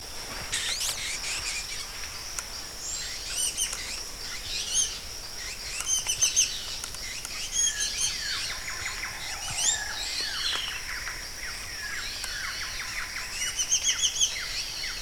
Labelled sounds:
Green-backed Becard (Pachyramphus viridis)
- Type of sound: call
- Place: Carajás, Salobo area, Pará, Brazil
- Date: 2005-01-15 09:00
- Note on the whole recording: ID certainty 100%. (Archiv. tape 354 side B track 20 seq. C)